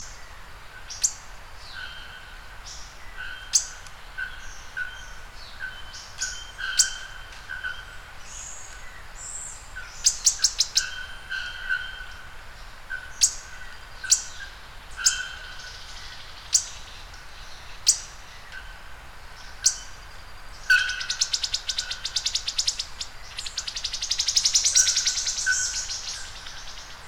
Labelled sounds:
Olive-green Tanager (Orthogonys chloricterus)
- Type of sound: call
- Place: Ubatuba - Fazenda Capricornio, Sao Paulo, Brazil
- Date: 2004-08-14 08:30
- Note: ID certainty 100%. (Archiv. tape 336 side B track 3 seq. B)